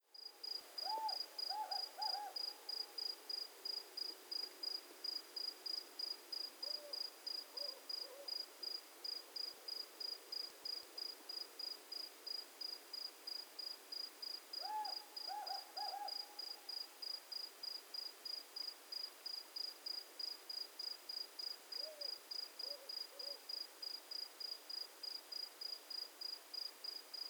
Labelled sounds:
Desert Owl (Strix hadorami)
- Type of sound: song
- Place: Wadi Ashawq, Dhofar Governorate, Oman
- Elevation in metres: 60
- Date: 2017-11-22 05:15
- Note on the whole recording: Two birds singing spontaneously, unfortunately not seen. Difficult to estimate how far they were.. Same birds as XC395907 a few minutes before. Should be Strix hadorami according to new taxonomy. Recording equipment : Olympus LS-12 + Sennheiser ME66 Sound editing : High pass filtering with Audacity